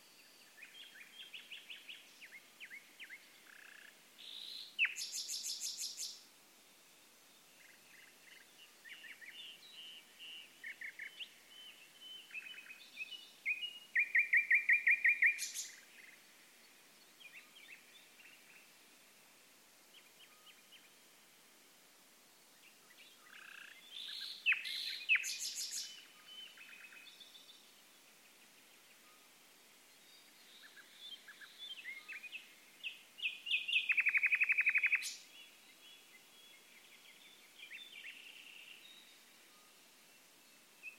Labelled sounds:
Common Nightingale (Luscinia megarhynchos)
- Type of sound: song